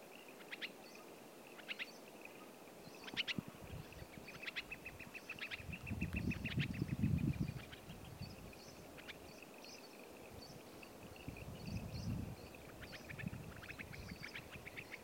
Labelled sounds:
Jameson's Snipe (Gallinago jamesoni)